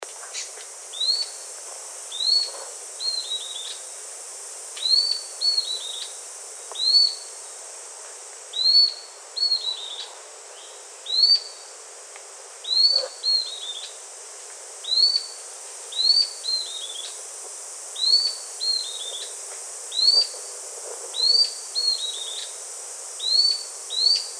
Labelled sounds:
Brown-capped Tyrannulet (Ornithion brunneicapillus)
- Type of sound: call?
- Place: RNA El Paujil, Serrania de las Quinchas, Santander, Colombia
- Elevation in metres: 350
- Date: 2007-06-12 10:08